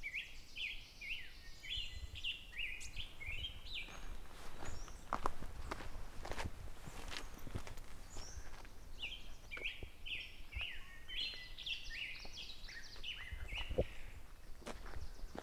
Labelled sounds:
Black-headed Grosbeak (Pheucticus melanocephalus)